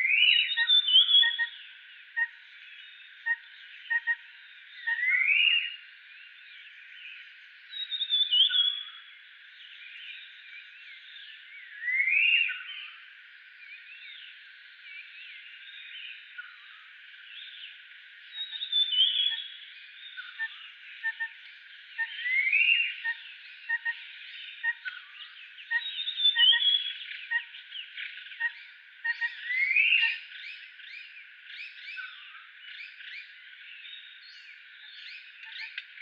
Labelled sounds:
Blue-winged Laughingthrush (Trochalopteron squamatum)
- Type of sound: song